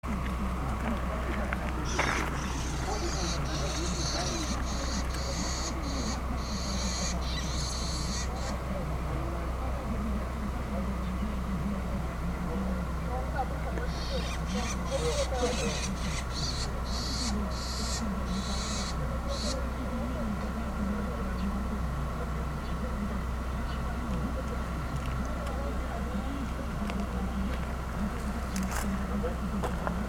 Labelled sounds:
Red-backed Shrike (Lanius collurio)
- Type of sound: begging call
- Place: Cheboksary, Gorod Cheboksary, Chuvashia Republic, Russian Federation
- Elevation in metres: 120
- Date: 2021-08-10 13:00